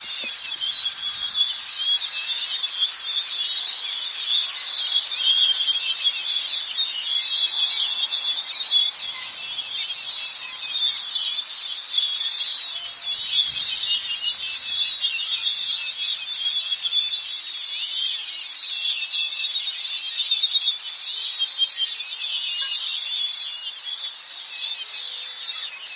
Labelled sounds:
Yellow-hooded Blackbird (Chrysomus icterocephalus)
- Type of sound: call, song
- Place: Kourou, Bois-Chaudat, French Guiana
- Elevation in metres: 0
- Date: 2019-01-17 18:30